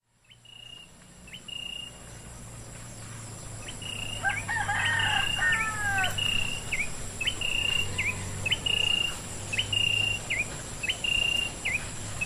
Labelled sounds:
Grey-backed Tailorbird (Orthotomus derbianus)
- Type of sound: song
- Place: Pagsanjan, Laguna, Calabarzon, Philippines
- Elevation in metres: 10
- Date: 2014-07-13 07:00
- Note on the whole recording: Bird singing and responded (flying straight in) to playback of both Philippine Tailorbird and then Grey-backed Tailorbird. Then, after 2 min silence, started singing, and continued for 13 mins non-stop, save for a 10 second break at 8 mins! This recording is a cut of that